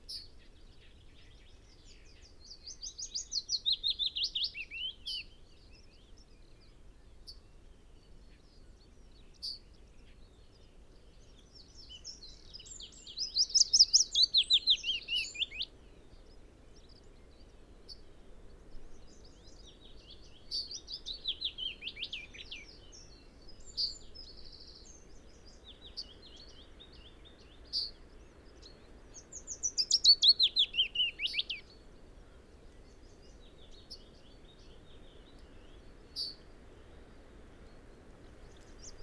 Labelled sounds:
Willow Warbler (Phylloscopus trochilus)
- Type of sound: song
- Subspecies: trochilus
- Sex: male
- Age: adult
- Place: Ryedale District (near West Lutton), North Yorkshire, England, United Kingdom
- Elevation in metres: 90
- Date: 2022-04-16 07:22